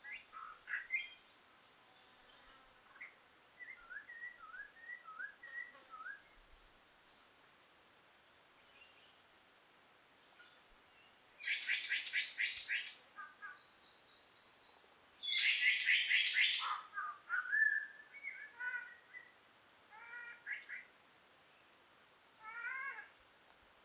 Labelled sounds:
Greater Racket-tailed Drongo (Dicrurus paradiseus)
- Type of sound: song